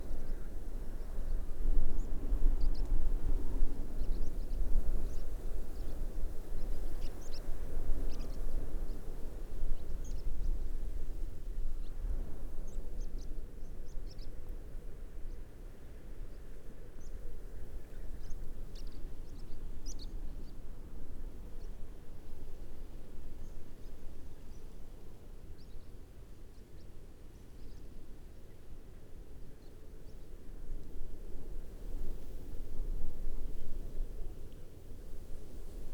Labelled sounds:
Meadow Pipit (Anthus pratensis)
- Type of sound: call, flight call
- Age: adult
- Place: Ryedale District (near Helperthorpe), North Yorkshire, England, United Kingdom
- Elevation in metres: 100
- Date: 2020-09-05 08:14
- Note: Meadow pipit call ... dpa 4060s in parabolic to MixPre3 ... not edited ... background noise